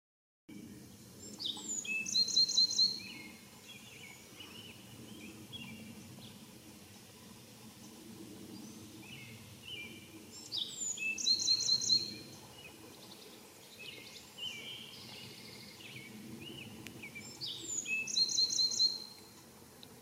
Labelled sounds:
Bewick's Wren (Thryomanes bewickii)
- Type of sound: song
- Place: Vancouver Island (near Victoria), Capital, British Columbia, Canada
- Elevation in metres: 30
- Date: 2021-05-09 06:30